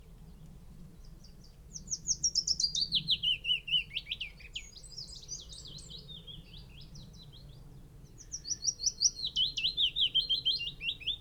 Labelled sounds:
Willow Warbler (Phylloscopus trochilus)
- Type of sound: song
- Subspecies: trochilus
- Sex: male
- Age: adult
- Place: Ryedale District, (near West Lutton), North Yorkshire, England, United Kingdom
- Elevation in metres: 100
- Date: 2022-04-18 07:39
- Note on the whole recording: Willow warbler song ... dpa 4060s clipped to bag to Zoom H5 ... from unattended time edited extended recording ... background noise